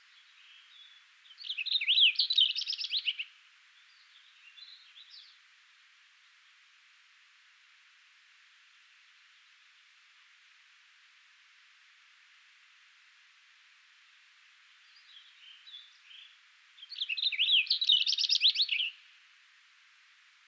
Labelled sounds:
Cassin's Finch (Haemorhous cassinii)
- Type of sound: song